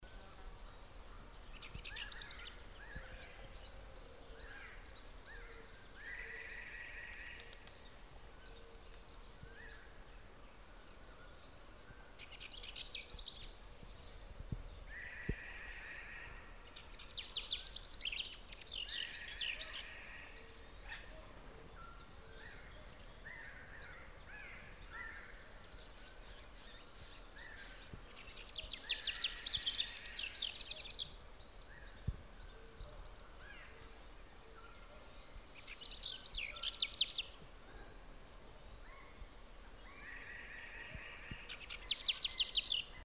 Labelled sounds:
House Wren (Troglodytes aedon)
- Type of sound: song
- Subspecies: parkmanii
- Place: Laguna Hanson, Sierra Juarez, Mexico
- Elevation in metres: 1600
- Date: 2006-05-12